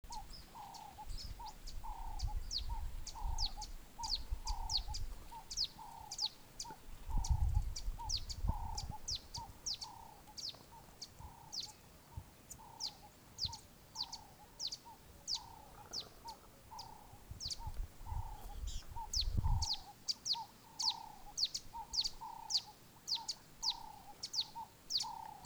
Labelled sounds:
Tawny-flanked Prinia (Prinia subflava)
- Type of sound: call, song
- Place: Kingolwira, Morogoro, Tanzania
- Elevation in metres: 500
- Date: 2012-07-13 09:40